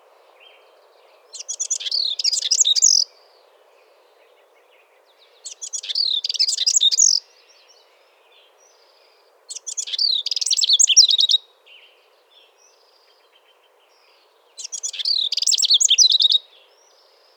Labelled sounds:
House Wren (Troglodytes aedon)
- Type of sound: song